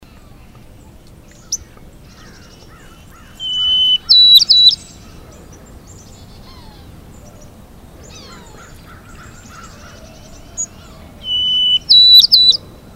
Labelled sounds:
White-crowned Sparrow (Zonotrichia leucophrys)
- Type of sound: song
- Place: Kyker Bottoms Wildlife Refuge, Maryville, Tennessee, United States
- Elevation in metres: 150
- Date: 2011-11-02
- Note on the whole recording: several adult males singing here